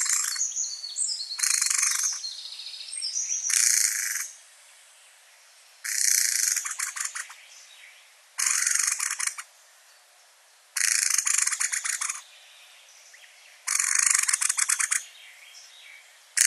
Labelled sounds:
Mistle Thrush (Turdus viscivorus)
- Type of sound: alarm call